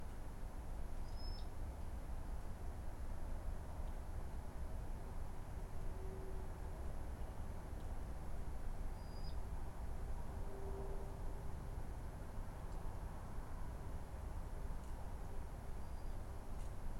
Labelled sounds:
Common Sandpiper (Actitis hypoleucos)
- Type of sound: nocturnal flight call
- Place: Dunkerque, Nord, Hauts-de-France, France
- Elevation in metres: 10
- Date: 2023-05-03 04:02